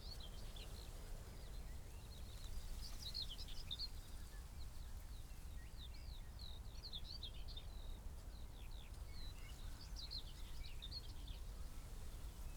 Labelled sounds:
Common Whitethroat (Curruca communis)
- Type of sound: song